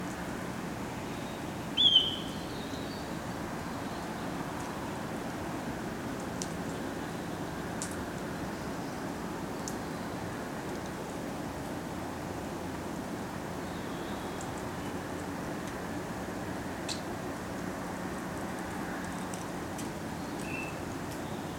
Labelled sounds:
European Golden Plover (Pluvialis apricaria)
- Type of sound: nocturnal flight call
- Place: Dunkerque, Nord, Hauts-de-France, France
- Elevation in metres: 10
- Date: 2020-11-09 04:07